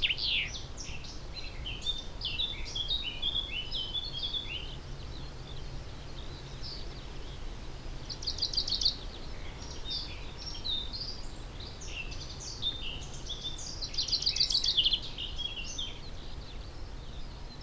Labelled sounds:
Common Chaffinch (Fringilla coelebs)
- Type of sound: song